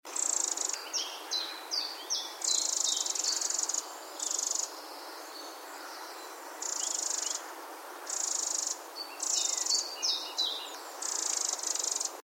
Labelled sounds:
Eurasian Wren (Troglodytes troglodytes)
- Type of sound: call, rapid call
- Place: Northaw, Herts, United Kingdom
- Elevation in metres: 50
- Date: 2010-04-01